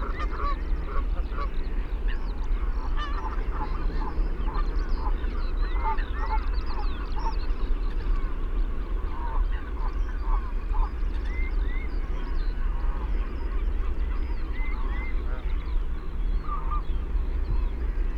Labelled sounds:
Canada Goose (Branta canadensis)
- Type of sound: call